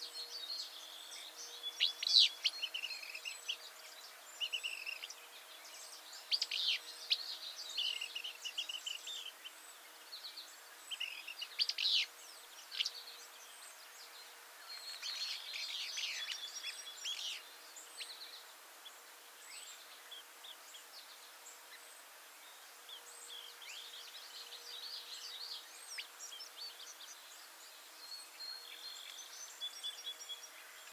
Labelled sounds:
Willow Flycatcher (Empidonax traillii)
- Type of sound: call